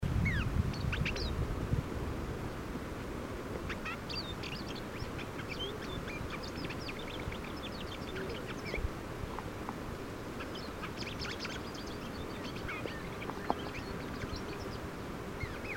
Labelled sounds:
Andean Siskin (Spinus spinescens)
- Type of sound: song
- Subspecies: nigricauda
- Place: Carchi: eastern Páramo El Angel, Ecuador
- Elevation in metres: 3400
- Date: 1990-11-16